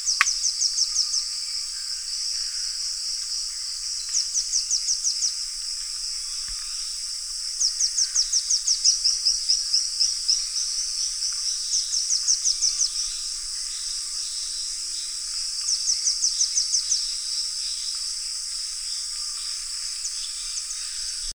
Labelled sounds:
Inambari Gnatcatcher (Polioptila attenboroughi)